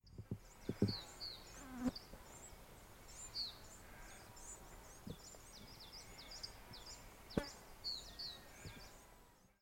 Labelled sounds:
Pine Bunting (Emberiza leucocephalos)
- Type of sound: call
- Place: Bat-Ulzii, Övörkhangai, Mongolia
- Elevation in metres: 2500
- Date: 2019-07-18 12:30
- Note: Quiet calls ('chip' and slight 'meew' sounds) from several adults (male and female, with former carrying food). Third bird seen poorly was possibly juvenile. Also Hume's Warbler from 00:05